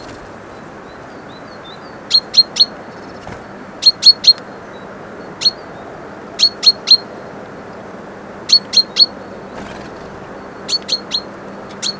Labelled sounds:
Great Tit (Parus major)
- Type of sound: call